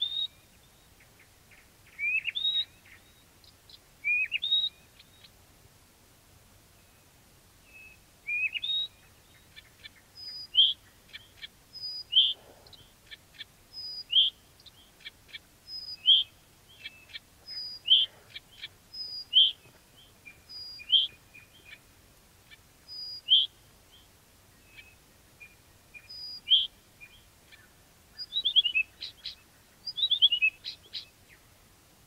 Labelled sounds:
Blyth's Reed Warbler (Acrocephalus dumetorum)